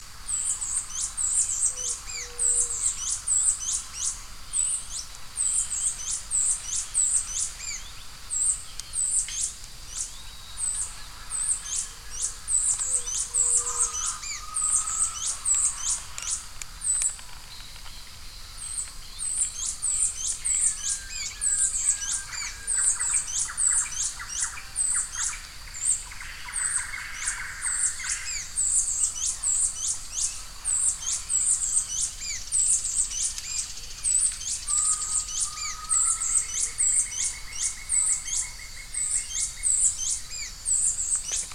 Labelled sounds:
Cinnamon-throated Hermit (Phaethornis nattereri)
- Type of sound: song
- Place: Pantanal, Porto Jofre area, Mato Grosso, Brazil
- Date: 2005-07-29 08:45
- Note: ID certainty 90%. ID based on voice. (Archiv. tape 377 side A track 38 seq. A)